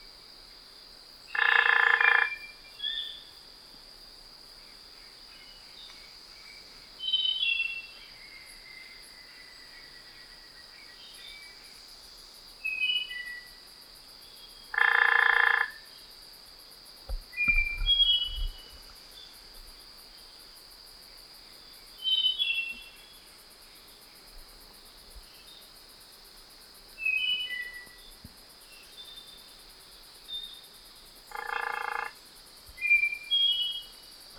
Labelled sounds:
Smoky-brown Woodpecker (Leuconotopicus fumigatus)
- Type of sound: drumming
- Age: adult
- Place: Florida, Departamento de Santa Cruz, Bolivia
- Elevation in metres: 1800
- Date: 2021-03-10 17:33